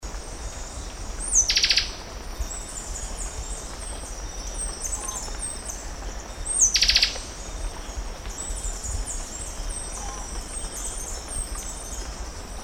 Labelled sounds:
Bay Wren (Cantorchilus nigricapillus)
- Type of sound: call
- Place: Pichincha: Río Guaycuyacu, Ecuador
- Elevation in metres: 550
- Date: 2022-02-28 06:15